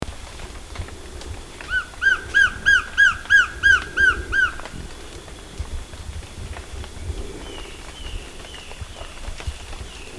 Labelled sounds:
White-bearded Antshrike (Biatas nigropectus)
- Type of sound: song
- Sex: male
- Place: Sao Jose dos Campos, state of Sao Paulo, Brazil
- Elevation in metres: 700
- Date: 2022-06-19 07:00